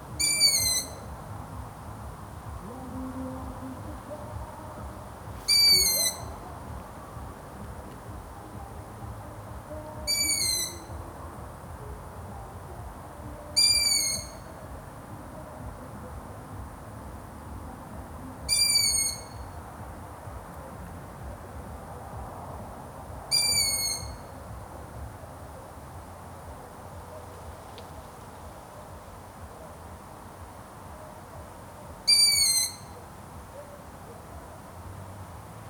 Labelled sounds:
Long-eared Owl (Asio otus)
- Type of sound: begging call